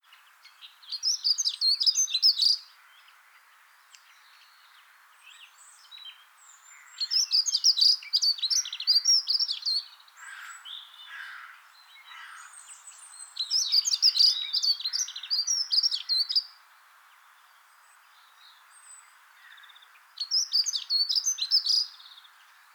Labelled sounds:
Dunnock (Prunella modularis)
- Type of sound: song
- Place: Main-Kinzig-Kreis (near Maintal), Darmstadt, Hessen, Germany
- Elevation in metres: 130
- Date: 2022-03-12 09:30